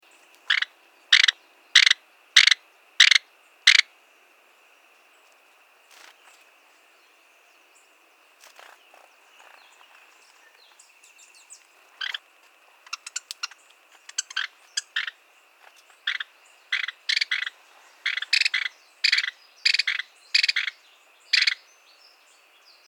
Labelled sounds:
Lulu's Tody-Flycatcher (Poecilotriccus luluae)
- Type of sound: call, song
- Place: Rio Chido Trail above La Florida, Amazonas, Peru
- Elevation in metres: 2800
- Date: 2009-12-17 08:30